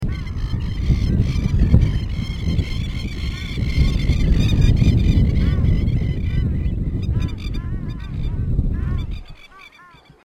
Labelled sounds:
Masked Lapwing (Vanellus miles)
- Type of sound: flight call
- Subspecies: novaehollandiae
- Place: Werribee Treatment Plant, Victoria, Australia
- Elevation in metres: 0
- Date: 2013-12-24 09:00
- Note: Calls from a flock of birds in flight